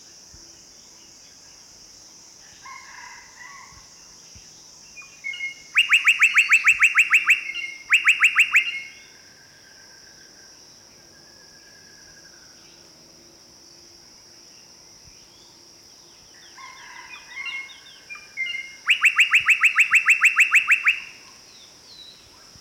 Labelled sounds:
Greater Racket-tailed Drongo (Dicrurus paradiseus)
- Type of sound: song